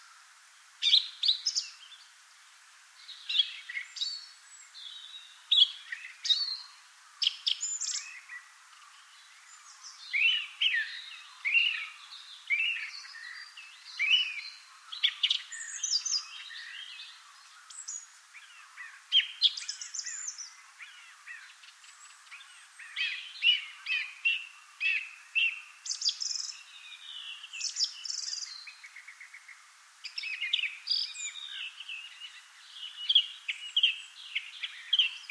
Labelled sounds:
Song Thrush (Turdus philomelos)
- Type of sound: song